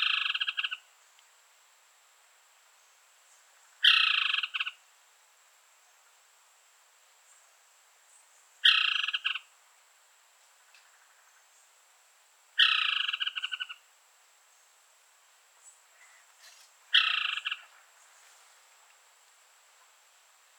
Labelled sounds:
Collared Trogon (Trogon collaris)
- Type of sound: call